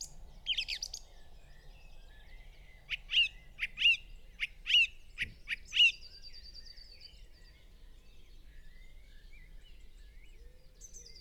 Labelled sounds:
Song Thrush (Turdus philomelos)
- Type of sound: song